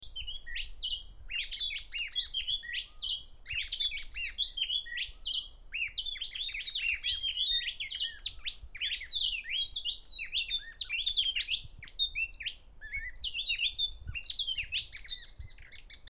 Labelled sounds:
Hermit Wood Wren (Henicorhina anachoreta)
- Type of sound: song
- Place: Sierra Nevada de Santa Marta, Magdalena, Colombia
- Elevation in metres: 2200
- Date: 2008-02-01 07:10
- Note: After playback, still missing first notes! Ssp assumed because of altitude